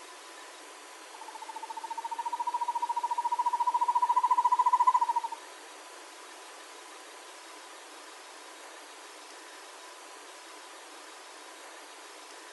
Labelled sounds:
Buff-fronted Owl (Aegolius harrisii)
- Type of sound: song